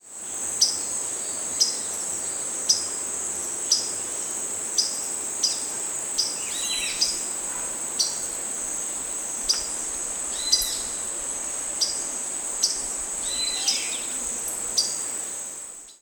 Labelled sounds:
Northern Waterthrush (Parkesia noveboracensis)
- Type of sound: call
- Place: Pointe Saint-François, French Guiana
- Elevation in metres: 0
- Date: 2024-03-08 18:00